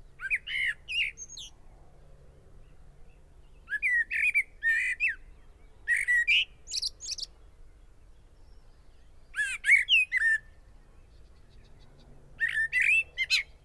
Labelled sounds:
Common Blackbird (Turdus merula)
- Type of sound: song